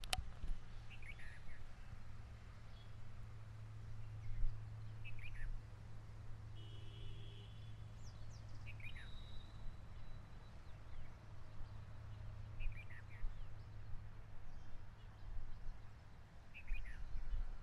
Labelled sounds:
Red-vented Bulbul (Pycnonotus cafer)
- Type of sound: call
- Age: adult
- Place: Aravali Biodiversity Park (near Gurugram), Gurgaon, Delhi, India
- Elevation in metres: 280
- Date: 2021-03-09 07:00